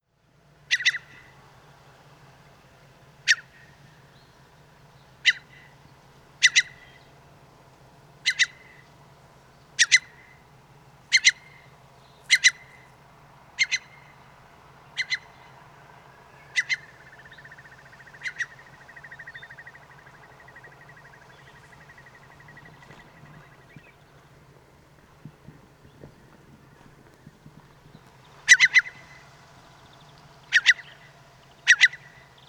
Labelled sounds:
Eurasian Curlew (Numenius arquata)
- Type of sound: alarm call
- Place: Myrset, Andøy, Nordland, Norway
- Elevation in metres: 10
- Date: 2021-06-20 21:45
- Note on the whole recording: 2 young nearby